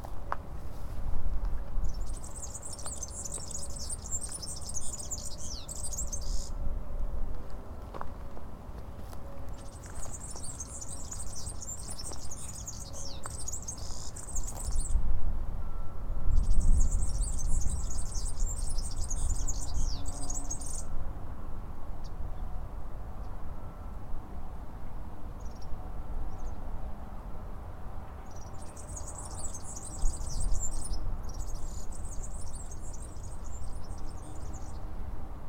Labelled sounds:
European Serin (Serinus serinus)
- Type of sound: song